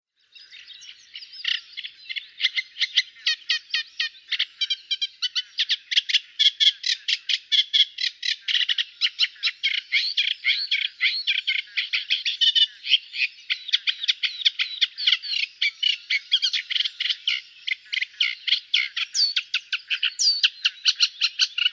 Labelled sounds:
Eurasian Reed Warbler (Acrocephalus scirpaceus)
- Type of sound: song
- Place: De Biesbosch, Noord-Brabant, Netherlands
- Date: 2008-05-10 07:55